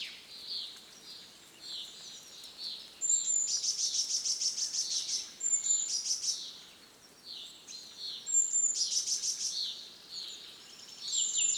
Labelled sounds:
Eurasian Blue Tit (Cyanistes caeruleus)
- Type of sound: call